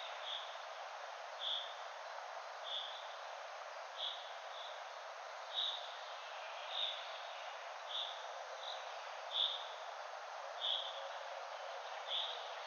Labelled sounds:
Common Chaffinch (Fringilla coelebs)